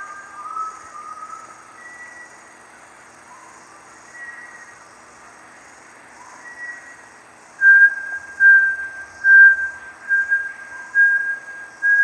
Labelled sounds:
Bartlett's Tinamou (Crypturellus bartletti)